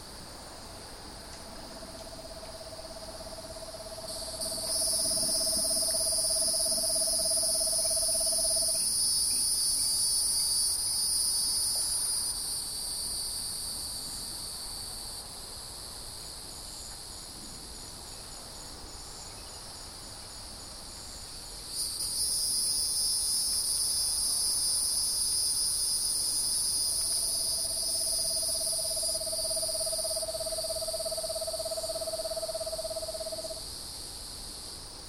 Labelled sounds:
Eastern Screech Owl (Megascops asio)
- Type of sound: call